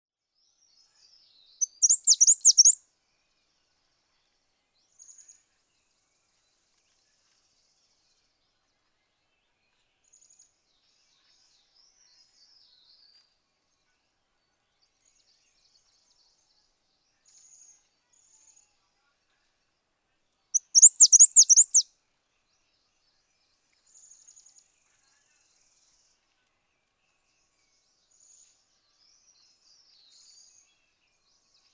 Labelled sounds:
Blyth's Leaf Warbler (Phylloscopus reguloides)
- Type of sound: song
- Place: Tungnath, Uttarakhand, India
- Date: 2019-04-21 5:42